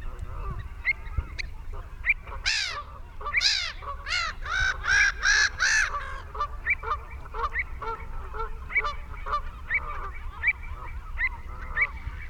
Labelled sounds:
Pied Avocet (Recurvirostra avosetta)
- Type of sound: call